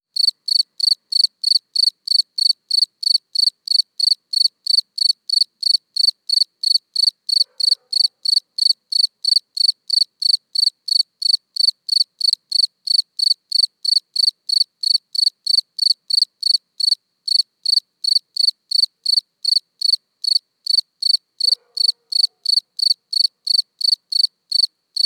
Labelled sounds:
Field Cricket (Gryllus campestris)
- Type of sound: calling song
- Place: Cordes-sur-Ciel, Tarn, Occitanie, France
- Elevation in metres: 260
- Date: 2024-04-13 21:35